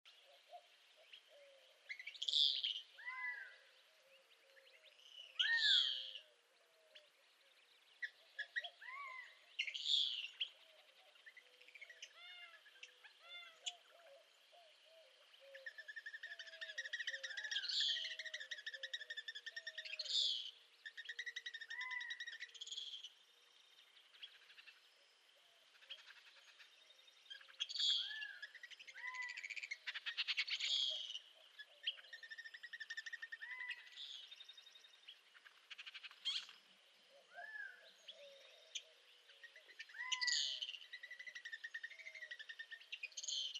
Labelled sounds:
Thick-billed Kingbird (Tyrannus crassirostris)
- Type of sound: call
- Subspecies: pompalis
- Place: Portal, Arizona, United States
- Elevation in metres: 1400
- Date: 2015-06-20 04:55
- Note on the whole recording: pair calling and interacting near nest with calls and trilling twitters; interval shortened at 1:22; no dawn song; same birds as recording earlier this year and probably last year; 1st recording on this date